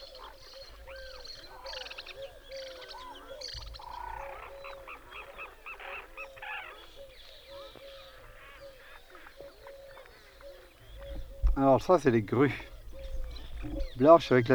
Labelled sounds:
Sarus Crane (Antigone antigone)
- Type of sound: call